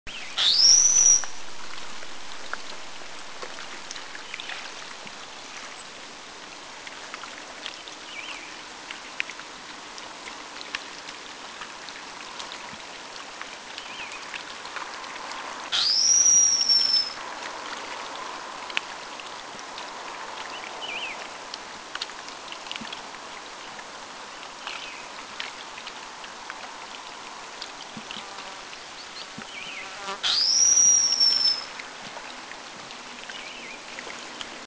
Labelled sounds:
Taiwan Whistling Thrush (Myophonus insularis)
- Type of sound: call, song
- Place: Renai Township, Nantou County, Taiwan
- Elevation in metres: 2200
- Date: 2009-04-10 08:30